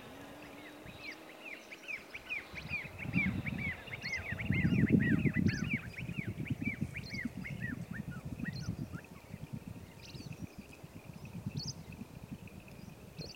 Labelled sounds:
Jameson's Snipe (Gallinago jamesoni)